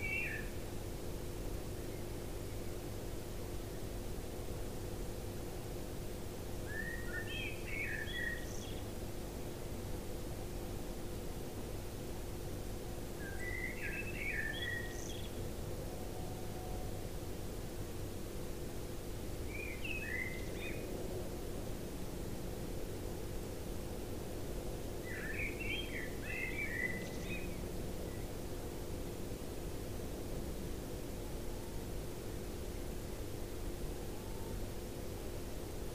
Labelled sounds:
Common Blackbird (Turdus merula)
- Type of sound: song